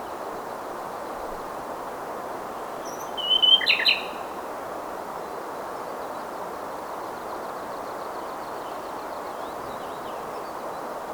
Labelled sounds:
Siberian Rubythroat (Calliope calliope)
- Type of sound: song